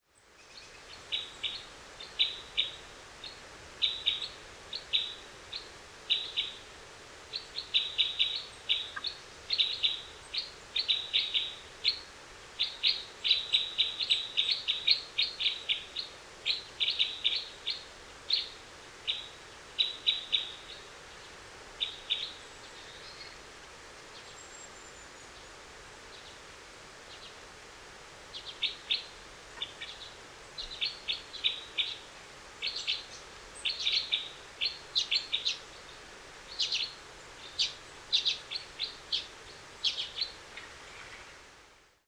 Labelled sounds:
Red Crossbill (Loxia curvirostra)
- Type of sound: flight call
- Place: Norum, Robertsfors Ö, Robertsfors Municipality, Västerbottens län, Sweden
- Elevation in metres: 0
- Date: 2023-10-17 12:00
- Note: SNR 34dB (ISO/ITU). Call type N4/C